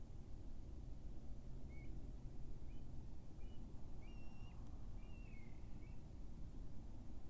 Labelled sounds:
Eurasian Stone-curlew (Burhinus oedicnemus)
- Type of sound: call, flight call, nocturnal flight call, subsong
- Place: Filey, North Yorkshire, England, United Kingdom
- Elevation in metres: 40
- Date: 2021-02-25 21:50